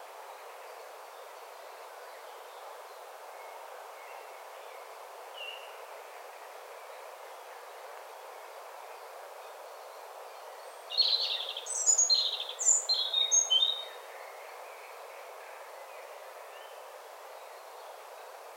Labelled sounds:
European Robin (Erithacus rubecula)
- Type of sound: song